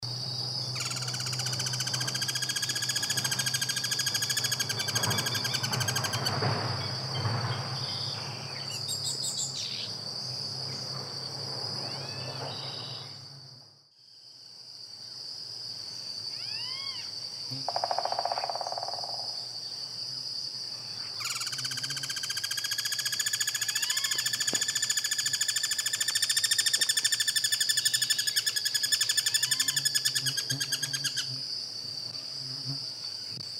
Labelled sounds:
Guira Cuckoo (Guira guira)
- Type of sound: alarm call
- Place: Reserva Ecológica de Guapi Açu (REGUA), RJ, Brazil
- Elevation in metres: 30
- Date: 2014-10-14 06:46
- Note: Two iterations of alarm calls from a bird in a tree on the small island in the main wetlands pond (~30m distant). Noise below 100Hz filtered, and signal amplified several dB. Silence gap spans about 20 seconds